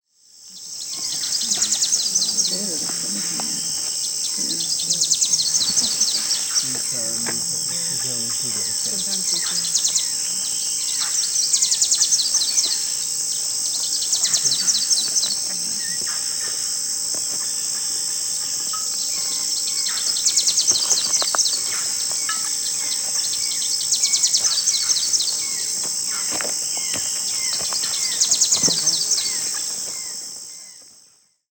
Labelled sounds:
Rufous-capped Warbler (Basileuterus rufifrons)
- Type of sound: song
- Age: adult
- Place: La Esmeralda, Santa María Chimalapa, Oaxaca, Mexico
- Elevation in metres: 100
- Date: 2022-11-24 6:44
- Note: Natural vocalization, 3-4 part song metalic chatter each part